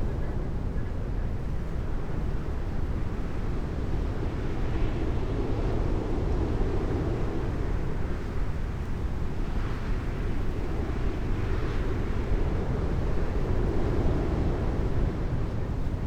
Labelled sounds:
Barnacle Goose (Branta leucopsis)